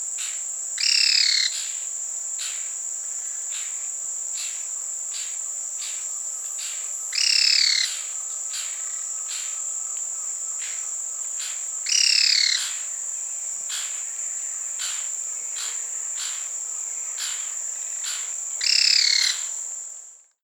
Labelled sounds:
Snethlage's Tody-Tyrant (Hemitriccus minor)
- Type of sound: call, song
- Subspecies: pallens
- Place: Reserva Natural Palmarí, Rio Javarí, AM, Brazil
- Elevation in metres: 80
- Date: 2018-09-25 08:00